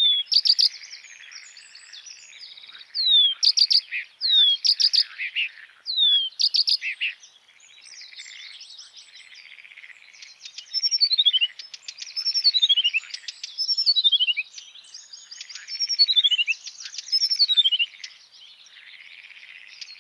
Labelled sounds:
Blyth's Reed Warbler (Acrocephalus dumetorum)